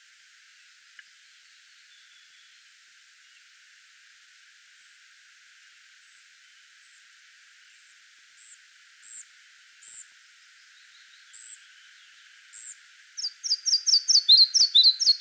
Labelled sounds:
Red-breasted Flycatcher (Ficedula parva)